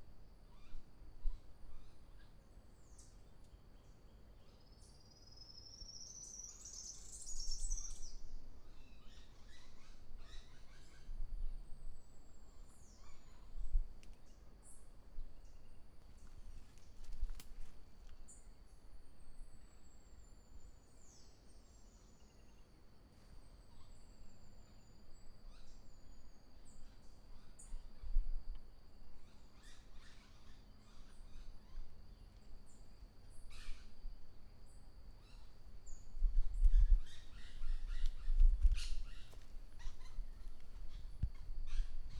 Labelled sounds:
White-breasted Parakeet (Pyrrhura albipectus)